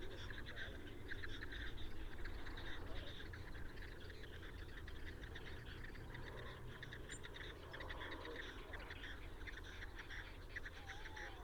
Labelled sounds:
Red-legged Partridge (Alectoris rufa)